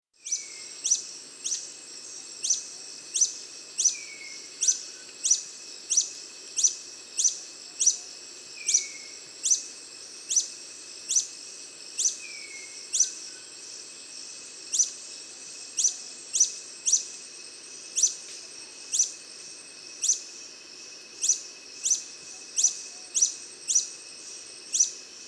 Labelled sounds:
Long-billed Hermit (Phaethornis longirostris)
- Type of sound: song
- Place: La Selva biological station, Heredia, Costa Rica
- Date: 2010-03-14 08:20